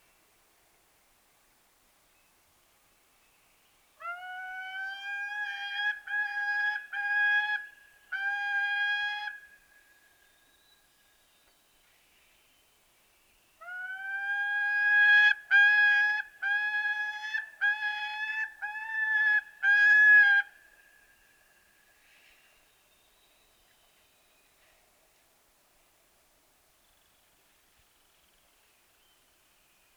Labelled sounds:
Gyrfalcon (Falco rusticolus)
- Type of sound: call